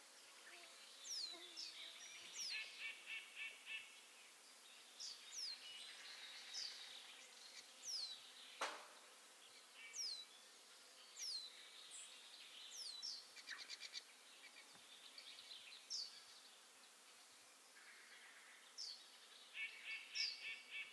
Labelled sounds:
Lesser Goldfinch (Spinus psaltria)
- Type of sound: begging call, call
- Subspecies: hesperophilus
- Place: Bill Williams River NWR, Arizona, United States
- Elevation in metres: 150
- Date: 2019-04-21 06:25
- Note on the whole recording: Various calls, especially periodic begging calls, from a family group